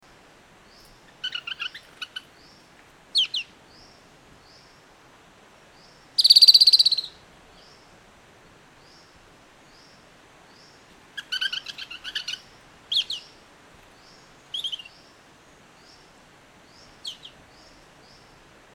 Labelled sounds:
Sapayoa (Sapayoa aenigma)
- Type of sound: call, song
- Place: Ibe Igar Trail, Nusagandi, Panama Province, Panama
- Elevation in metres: 100
- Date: 2013-03-16 08:00